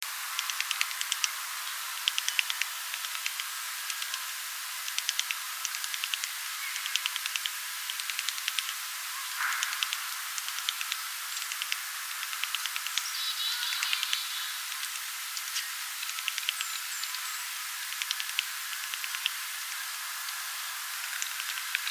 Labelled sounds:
Red-breasted Sapsucker (Sphyrapicus ruber)
- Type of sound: tapping
- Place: Kelley Point Park, North Portland, Multnomah County, Oregon, United States
- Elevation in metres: 10
- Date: 2020-03-19 12:43